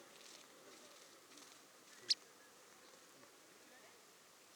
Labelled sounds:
White Wagtail (Motacilla alba)
- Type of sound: flight call
- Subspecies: personata
- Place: Altanteel, Zereg, Khovd, Mongolia
- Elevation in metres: 1100
- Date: 2022-10-02 09:30